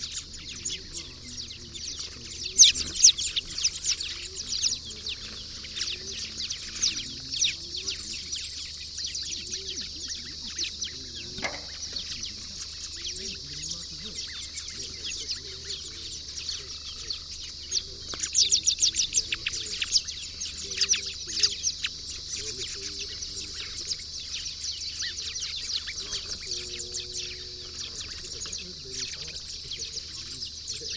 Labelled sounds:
Sakalava Weaver (Ploceus sakalava)
- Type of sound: call, song
- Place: Berenty Private Reserve, spiny forest, Madagascar
- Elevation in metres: 120
- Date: 2017-11-25 07:30